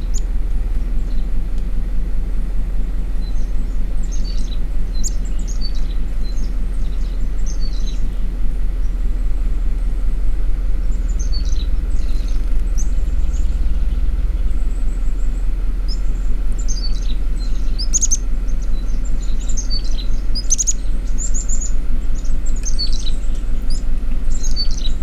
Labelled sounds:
Black-capped Chickadee (Poecile atricapillus)
- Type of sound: call